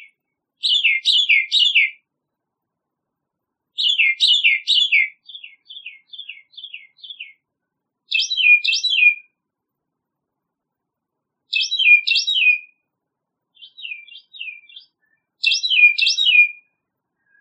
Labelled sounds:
Northern Mockingbird (Mimus polyglottos)
- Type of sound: call